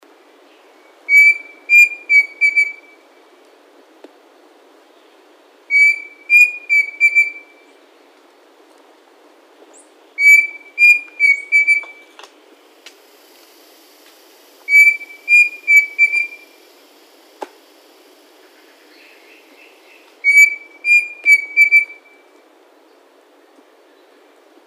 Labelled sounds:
Pavonine Cuckoo (Dromococcyx pavoninus)
- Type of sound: song
- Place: Chapada dos Guimaraes, MT, Brazil
- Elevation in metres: 640
- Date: 2008-09-01 10:10